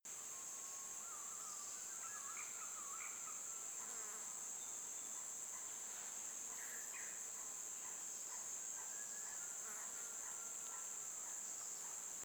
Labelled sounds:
African Green Pigeon (Treron calvus)
- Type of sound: call, song
- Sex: male
- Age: adult
- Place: Lobeke National park, Petite Savana, platform, Cameroon
- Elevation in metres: 420
- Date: 2019-03-14 10:00
- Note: Male heard on forest edge near the platform. Almost sure; the most abundant species in Lobeke